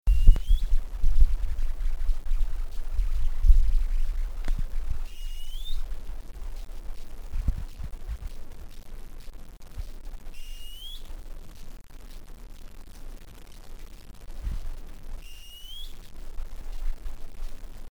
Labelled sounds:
Loja Tyrannulet (Zimmerius flavidifrons)
- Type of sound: call
- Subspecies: flavidifrons
- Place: Utuana, Canton Calvas, Loja, Ecuador
- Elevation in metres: 2400
- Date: 2003-06-12